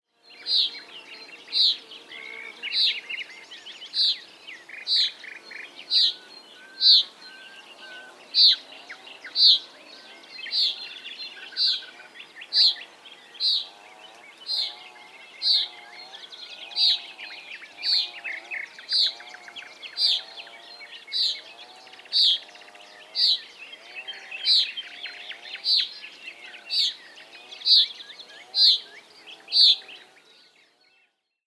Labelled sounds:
Common Chaffinch (Fringilla coelebs)
- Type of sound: call, rain call
- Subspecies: transcaspia
- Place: Darkesh, Maneh Va Samalqan, North Khorasan Province, Iran
- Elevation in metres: 1400
- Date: 2022-04-30 09:10